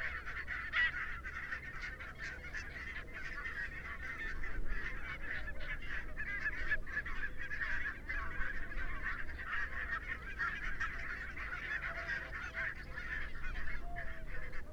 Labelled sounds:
Barnacle Goose (Branta leucopsis)